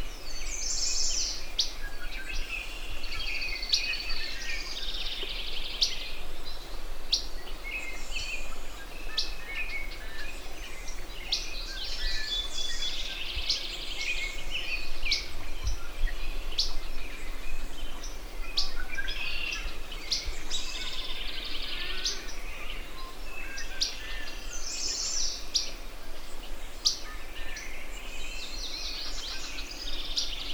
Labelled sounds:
Least Flycatcher (Empidonax minimus)
- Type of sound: call